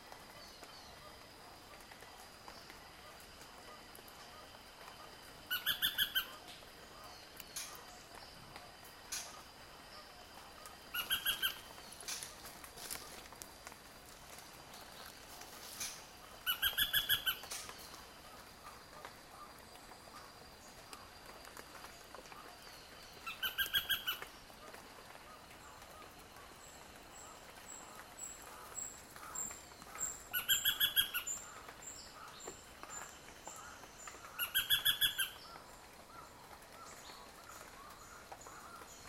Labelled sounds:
Narino Tapaculo (Scytalopus vicinior)
- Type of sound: song?